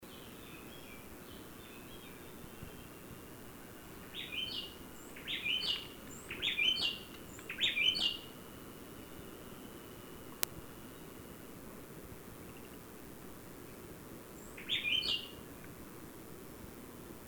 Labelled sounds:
Grey-breasted Wood Wren (Henicorhina leucophrys)
- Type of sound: song
- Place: Carchi: Loma Laurel, Ecuador
- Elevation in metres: 2350
- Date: 1990-11-19